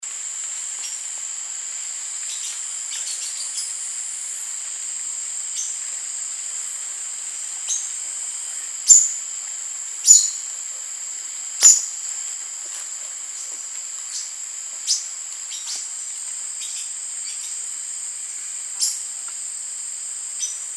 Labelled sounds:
Yellow-olive Flatbill (Tolmomyias sulphurescens)
- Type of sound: call, song
- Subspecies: insignis
- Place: Sacha Lodge, Sucumbios, Ecuador
- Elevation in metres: 240
- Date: 2015-02-20 11:00